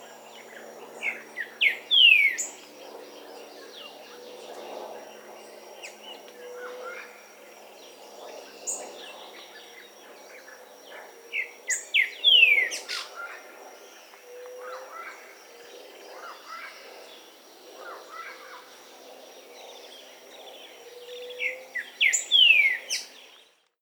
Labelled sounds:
Streaked Saltator (Saltator striatipectus)
- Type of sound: song
- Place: Mana Dulce, Cundinamarca, Colombia
- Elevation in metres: 380
- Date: 2020-03-21 14:30